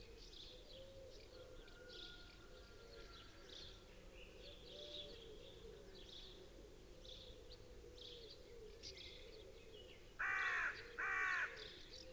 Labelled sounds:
Common House Martin (Delichon urbicum)
- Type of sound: flight call